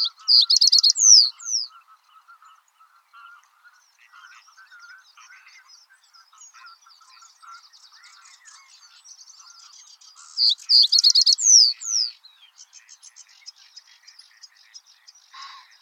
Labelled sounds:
Common Reed Bunting (Emberiza schoeniclus)
- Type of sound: song